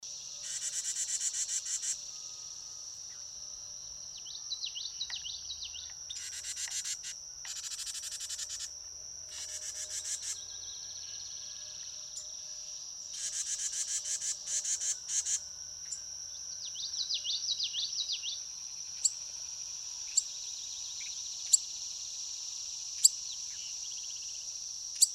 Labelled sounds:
Carolina Wren (Thryothorus ludovicianus)
- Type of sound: alarm call, begging call, call
- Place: Raven Run, Fayette County, Kentucky, United States
- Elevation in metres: 280
- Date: 2016-07-11 10:00
- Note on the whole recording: Family with 2 adults and 2 Juveniles, female chatter and after 38s some zwhees calls. Common Yellow Throated present nearby. Editing: High-pass filter, cutoff frequency 1kHz, some amplification Equipment: Olympus WS-822 digital recorder with Wildtronics Mono amplified parabolic microphone